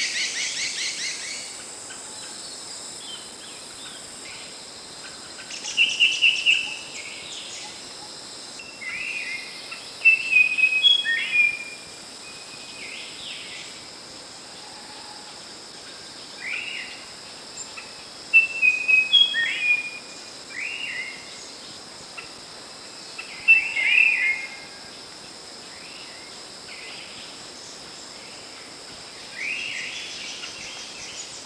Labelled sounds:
Philippine Bulbul (Hypsipetes philippinus)